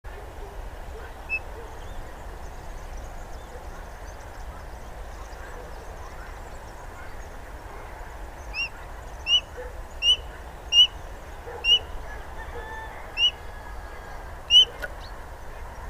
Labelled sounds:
Black-winged Kite (Elanus caeruleus)
- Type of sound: call, flight call
- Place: espartinas, sevilla, andalucía, Spain
- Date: 2017-01-13